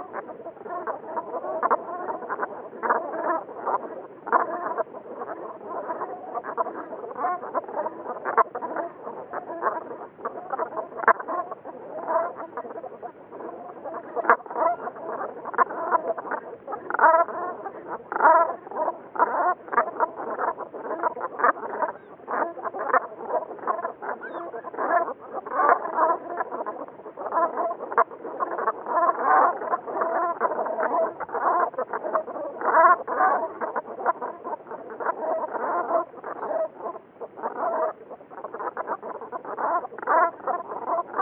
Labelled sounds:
Brant Goose (Branta bernicla)